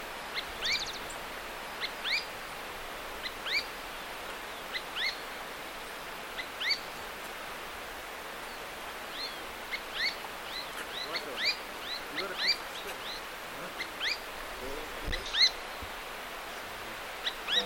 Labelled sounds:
Azara's Spinetail (Synallaxis azarae)
- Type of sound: song
- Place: Calla Calla pass, Leymebamba, Peru
- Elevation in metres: 3600
- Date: 2014-05-16 15:00